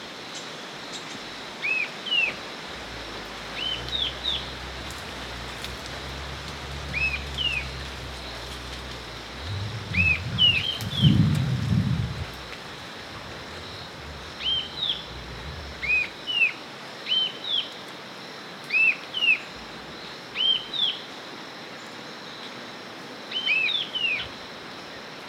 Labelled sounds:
Peruvian Warbling Antbird (Hypocnemis peruviana)
- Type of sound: call, contact calls
- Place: East of El Tigre, Federico Roman, Pando Department, Bolivia
- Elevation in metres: 170
- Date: 2021-08-28 7:25